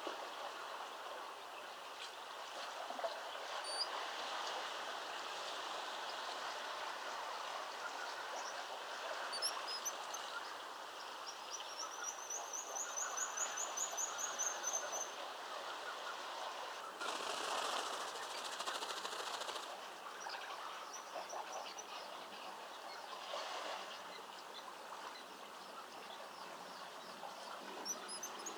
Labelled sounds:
Black Guillemot (Cepphus grylle)